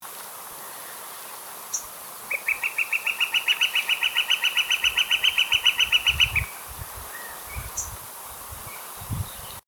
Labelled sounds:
Gilded Flicker (Colaptes chrysoides)
- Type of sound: call
- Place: Waterman Creek, Yavapai County, Arizona, United States
- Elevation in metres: 1000
- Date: 2022-04-18 10:00